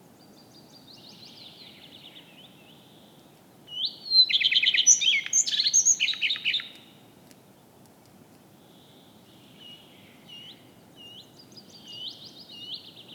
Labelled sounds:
Common Redstart (Phoenicurus phoenicurus)
- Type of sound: song